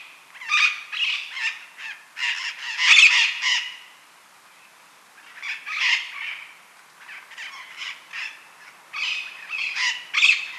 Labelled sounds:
Slender-billed Parakeet (Enicognathus leptorhynchus)
- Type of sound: call perched